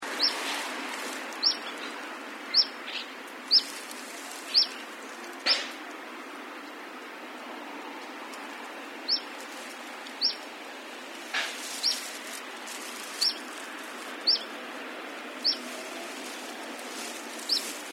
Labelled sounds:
Common Chiffchaff (Phylloscopus collybita)
- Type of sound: call
- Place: Montjuïc, Barcelona, Catalunya, Spain
- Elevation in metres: 60
- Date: 2017-03-04 14:40